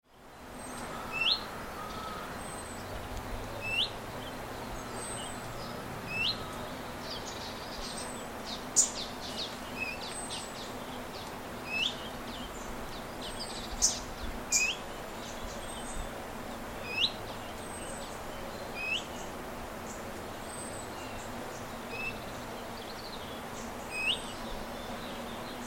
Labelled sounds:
Willow Warbler (Phylloscopus trochilus)
- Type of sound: call
- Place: Sisalde, Ames, A Coruña, Galicia, Spain
- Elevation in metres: 30
- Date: 2021-09-19 09:30